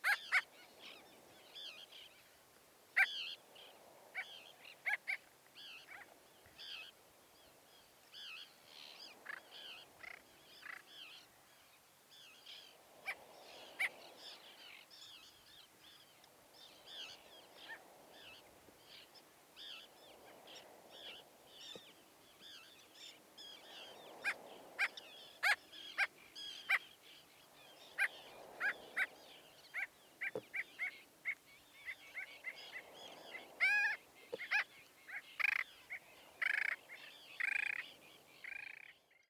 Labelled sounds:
Bridled Tern (Onychoprion anaethetus)
- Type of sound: flight call